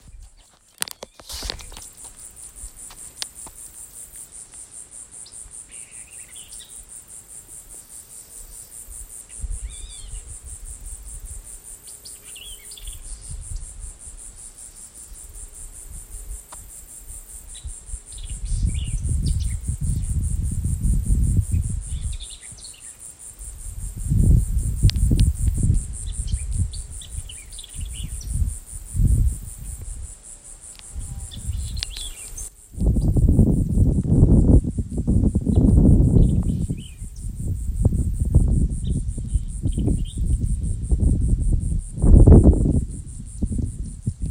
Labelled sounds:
White-eyed Vireo (Vireo griseus)
- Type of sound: song
- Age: adult
- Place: Lake Sweetwater, Nolan County, Texas, United States
- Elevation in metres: 650
- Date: 2020-08-02 16:30
- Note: Amplified. large deciduous trees behind the dam of an inland lake